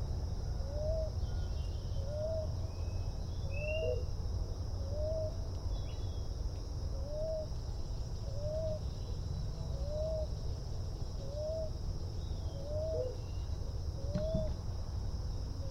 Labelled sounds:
Common Ground Dove (Columbina passerina)
- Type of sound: song